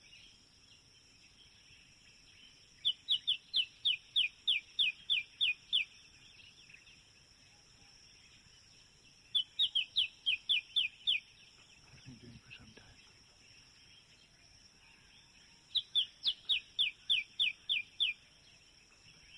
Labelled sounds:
Splendid Sunbird (Cinnyris coccinigastrus)
- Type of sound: song